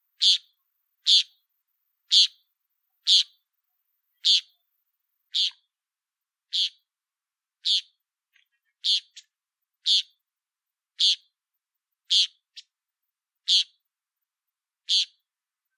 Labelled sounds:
Puerto Rican Tody (Todus mexicanus)
- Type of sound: song
- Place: Guánica State Forest, Guánica, Puerto Rico
- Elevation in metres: 190
- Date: 2016-03-12 16:00